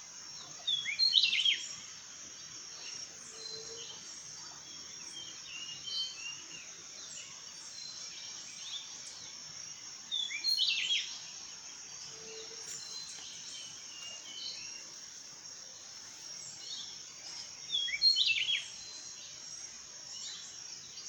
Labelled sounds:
Rufous-breasted Wren (Pheugopedius rutilus)
- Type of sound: song